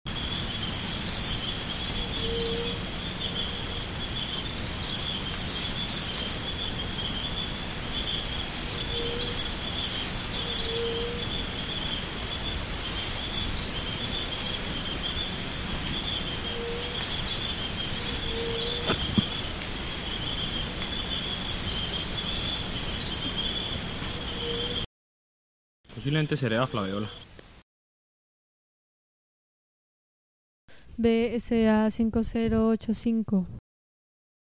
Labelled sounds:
Bananaquit (Coereba flaveola)
- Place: Isla de Tierra Bomba, Colombia
- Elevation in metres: 100
- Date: 1996-01-08